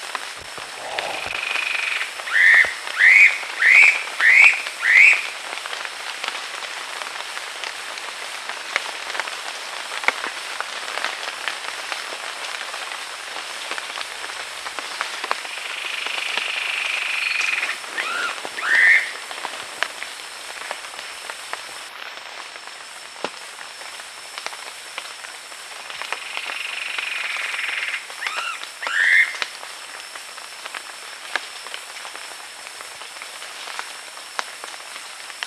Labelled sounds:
Cryptic Treehunter (Cichlocolaptes mazarbarnetti)